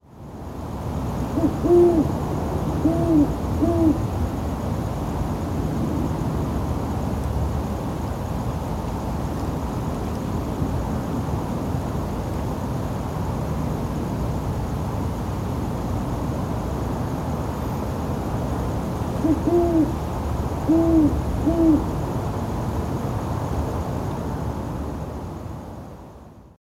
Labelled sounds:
Great Horned Owl (Bubo virginianus)
- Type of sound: song
- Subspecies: pallescens
- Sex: male
- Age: adult
- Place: Vista del Monte Neighborhood, Tucson, Pima County, Arizona, United States
- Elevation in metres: 750
- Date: 2023-04-17 19:22
- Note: Evidently the same male as last year